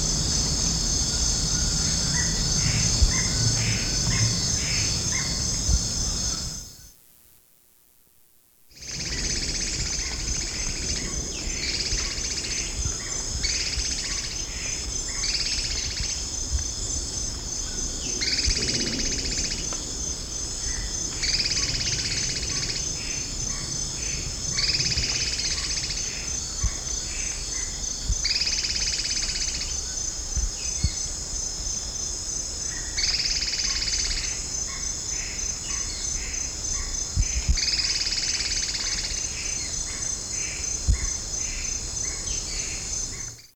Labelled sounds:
Banded Antbird (Dichrozona cincta)
- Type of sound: call